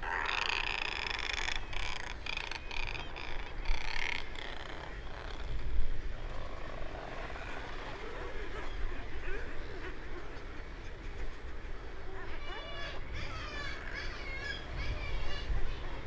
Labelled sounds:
Razorbill (Alca torda)
- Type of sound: call